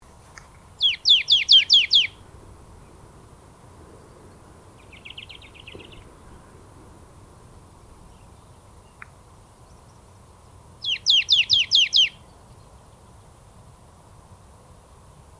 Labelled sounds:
Canyon Towhee (Melozone fusca)
- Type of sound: song
- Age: adult
- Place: Proctor Rd, Pima County, Arizona, United States
- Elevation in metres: 1300
- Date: 2021-05-19 05:30
- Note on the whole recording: About 15m away in mesquite bosque